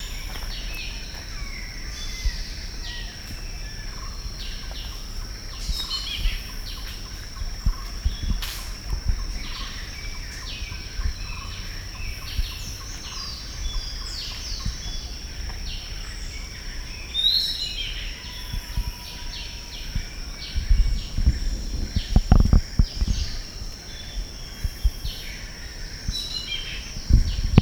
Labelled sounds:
Malayan Black-capped Babbler (Pellorneum nigrocapitatum)
- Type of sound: call
- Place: Taman Negara, Sungai Relau, Merapoh, Pahang, Malaysia
- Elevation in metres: 180
- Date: 2024-04-06 07:55